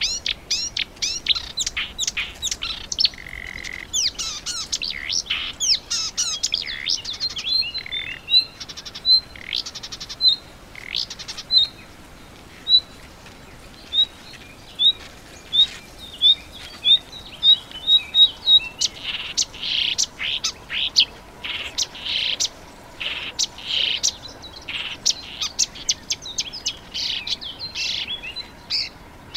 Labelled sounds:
Marsh Warbler (Acrocephalus palustris)
- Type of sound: song